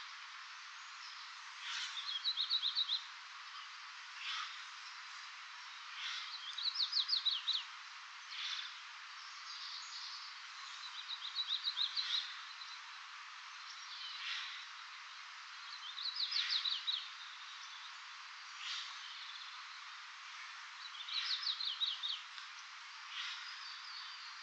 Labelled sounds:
Painted Whitestart (Myioborus pictus)
- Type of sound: song